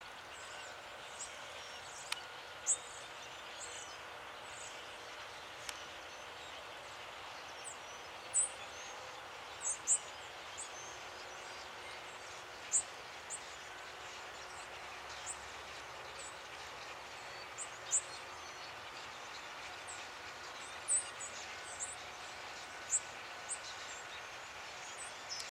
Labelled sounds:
Vesper Sparrow (Pooecetes gramineus)
- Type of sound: flight call
- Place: Upper Moreland Township (near Bryn Athyn), Montgomery County, Pennsylvania, United States
- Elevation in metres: 80
- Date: 2017-10-27 07:30